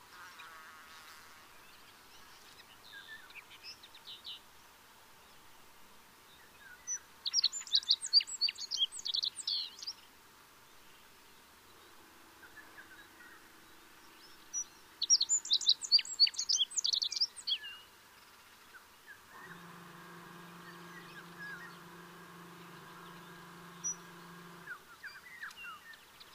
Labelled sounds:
Rock Bunting (Emberiza cia)
- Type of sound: song